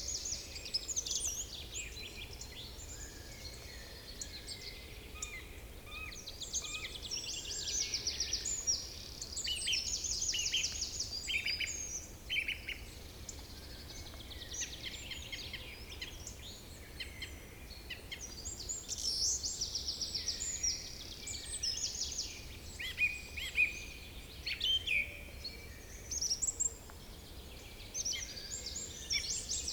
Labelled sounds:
Song Thrush (Turdus philomelos)
- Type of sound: song